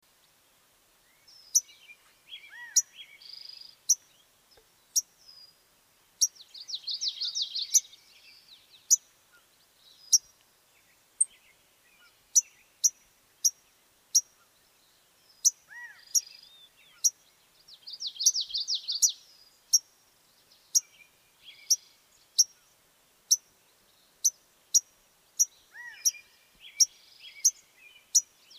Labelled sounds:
White-crowned Sparrow (Zonotrichia leucophrys)
- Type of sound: call
- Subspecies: pugetensis
- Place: Victoria powerlines, Saanich, British Columbia, Canada
- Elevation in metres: 70
- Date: 2019-05-26 07:10